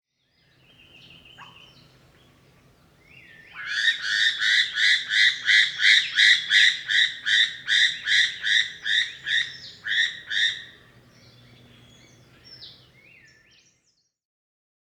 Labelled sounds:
Striated Laughingthrush (Grammatoptila striata)
- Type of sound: call
- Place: Shivapuri National Park, Kathmandu, Bagmati Province, Nepal
- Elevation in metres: 2400
- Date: 2023-03-14 07:30